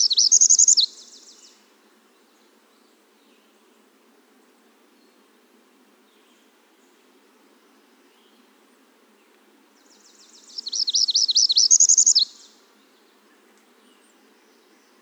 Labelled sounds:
Northern Parula (Setophaga americana)